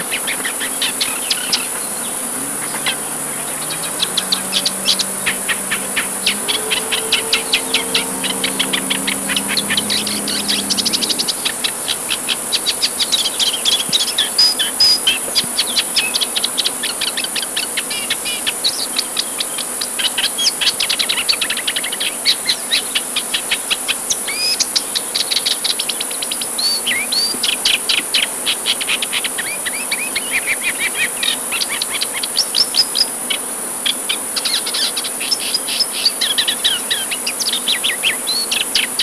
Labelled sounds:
Marsh Warbler (Acrocephalus palustris)
- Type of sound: song
- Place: Klerksdorp (near Orkney), Northern Free State, Free State, South Africa
- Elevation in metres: 1300
- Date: 2016-12-29 15:00